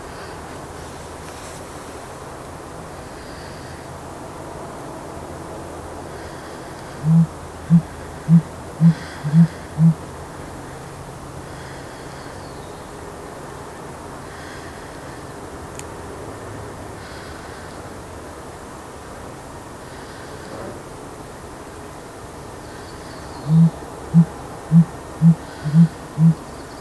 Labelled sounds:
Sooty Grouse (Dendragapus fuliginosus)
- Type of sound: song
- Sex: male
- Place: Whistler, Squamish-Lillooet, British Columbia, Canada
- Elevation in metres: 700
- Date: 2019-06-21 06:00
- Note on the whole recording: Recorded using Huawei P1 and RecForge. Amplified to peak volume of -3dB in Audacity. Same individual as in XC493457